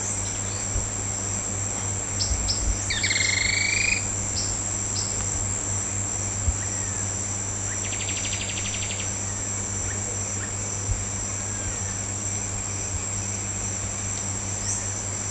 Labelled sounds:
Johannes's Tody-Tyrant (Hemitriccus iohannis)
- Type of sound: song
- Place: Pantiacolla Lodge, Madre de Dios, Peru
- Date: 2001-10-09 09:30
- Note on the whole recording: Response to playback. Bird approached on playback. series of songs. Habitat: Evergreen lowland forest, Seasonally flooded forest. Ref: PC13A413